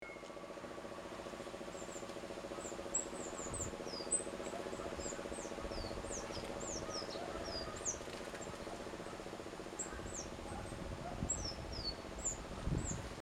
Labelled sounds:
Coal Tit (Periparus ater)
- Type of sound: call
- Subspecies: ater
- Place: Toky, Pidvolochys'kyi district, Ternopil's'ka oblast, Ukraine
- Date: 2017-09-29 10:38